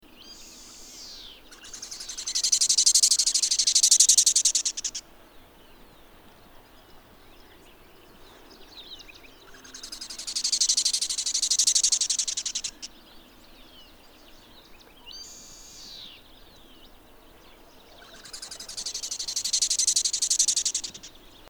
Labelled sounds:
Rusty-crowned Tit-Spinetail (Leptasthenura pileata)
- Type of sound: call
- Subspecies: latistriata
- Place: Nazca-Cuzco Highway, 11km east of Puquio, Ayacucho, Peru
- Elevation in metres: 3450
- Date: 2011-03-29 13:40
- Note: in response to playback; calls from one of a pair